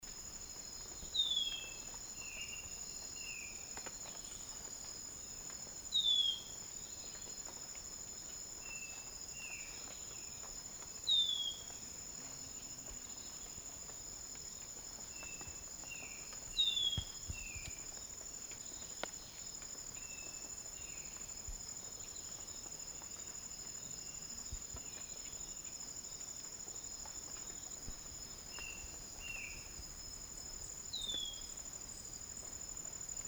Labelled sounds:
Tawny-faced Gnatwren (Microbates cinereiventris)
- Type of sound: song
- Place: Ecuador 9.5km NW Pedro Vicente Maldonado, Pichincha, Ecuador
- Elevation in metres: 410
- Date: 1997-07-18 07:00